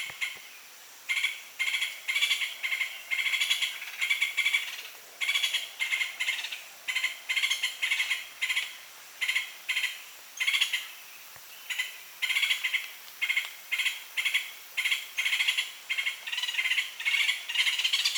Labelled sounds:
Red-headed Woodpecker (Melanerpes erythrocephalus)